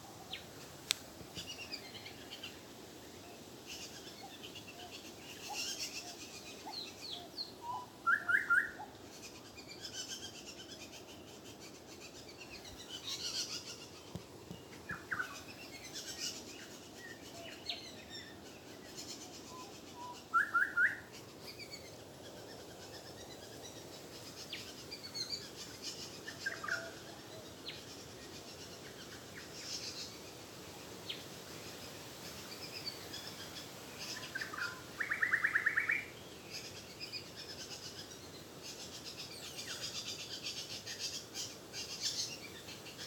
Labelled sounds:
Spangled Drongo (Dicrurus bracteatus)